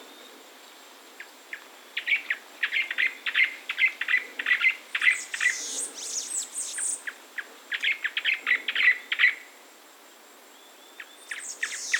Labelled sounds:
Southern White-fringed Antwren (Formicivora grisea)
- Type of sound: song
- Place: South of Palermo, Bolivia
- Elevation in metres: 190
- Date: 2021-05-12 16:27
- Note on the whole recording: in serrado with many stunted trees